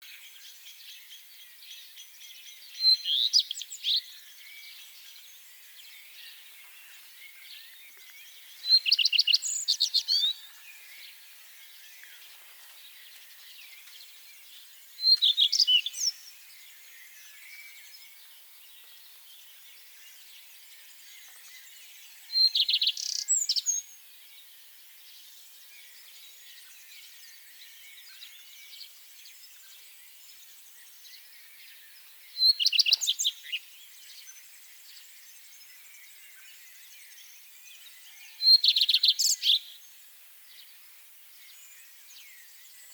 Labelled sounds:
Common Redstart (Phoenicurus phoenicurus)
- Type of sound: song
- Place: Eppan, Bozen, Trentino-Alto Adige, Italy
- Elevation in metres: 550
- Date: 2017-06-04 05:21
- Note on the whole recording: sings mostly from the roof areal of an old wine-growing estate; sings a lot of different phrases which lateron I will look into. Same bird as in XC376014